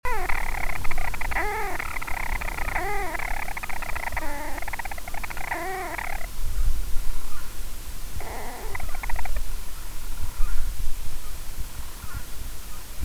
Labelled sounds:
European Storm Petrel (Hydrobates pelagicus)
- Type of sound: song
- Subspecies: pelagicus
- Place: Bàgh a' Bhaile, Hiort, Na h-Eileanan an Iar, Scotland, United Kingdom
- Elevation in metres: 40
- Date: 2015-06-18 00:01